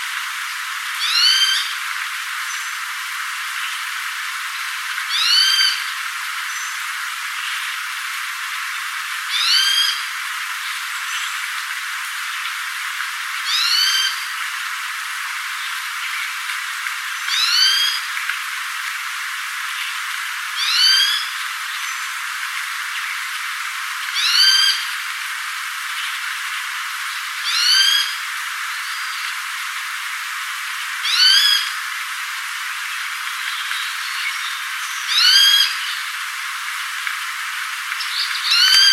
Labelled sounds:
Orange-billed Nightingale-Thrush (Catharus aurantiirostris)
- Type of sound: song